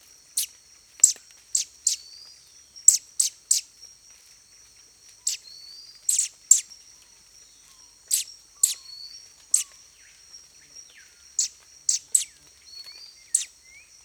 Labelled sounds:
Wedge-billed Woodcreeper (Glyphorynchus spirurus)